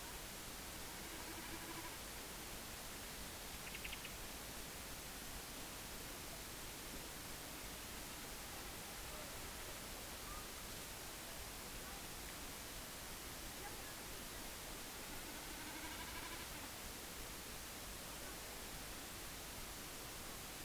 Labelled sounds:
Common Snipe (Gallinago gallinago)
- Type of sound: flight call, song
- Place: La Chaumusse, Jura, Bourgogne-Franche-Comté, France
- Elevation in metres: 800
- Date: 2021-04-25 01:00